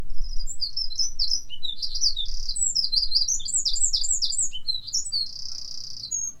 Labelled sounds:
Eurasian Wren (Troglodytes troglodytes)
- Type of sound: song
- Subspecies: indigenus
- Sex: male
- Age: adult
- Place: Skokholm Island next to the cottage, Wales, United Kingdom
- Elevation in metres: 40
- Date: 2017-07-05 07:30